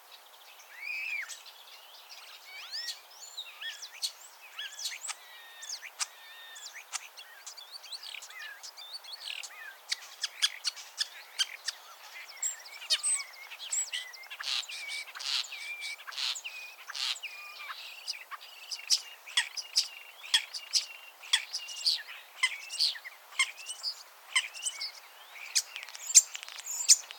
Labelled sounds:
Common Starling (Sturnus vulgaris)